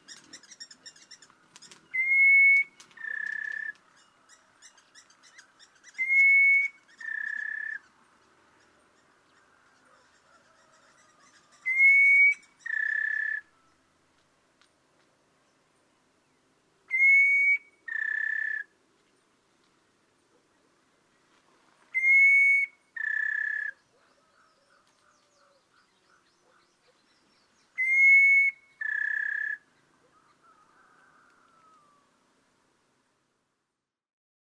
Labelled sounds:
Muisca Antpitta (Grallaria rufula)
- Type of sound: call